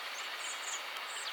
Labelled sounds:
Hawfinch (Coccothraustes coccothraustes)
- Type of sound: call
- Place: Alt Camp (near El Pla de Santa Maria), Tarragona, Catalunya, Spain
- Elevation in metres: 320
- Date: 2020-10-27 08:00